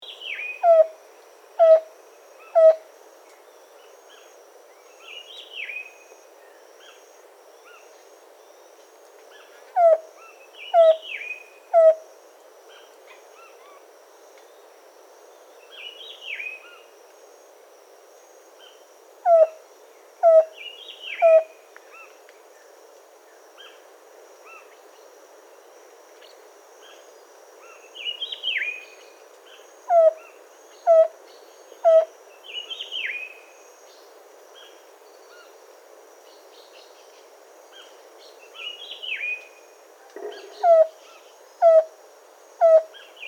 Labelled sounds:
Amazonian Antpitta (Hylopezus berlepschi)
- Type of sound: song
- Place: Cristalino Jungle Lodge, MT, Brazil
- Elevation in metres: 250
- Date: 2009-09-12 07:30